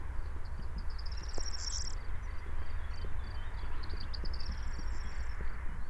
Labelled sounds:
Corn Bunting (Emberiza calandra)
- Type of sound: song
- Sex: male
- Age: adult
- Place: Ins, Canton Bern, Switzerland
- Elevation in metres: 430
- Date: 2023-04-30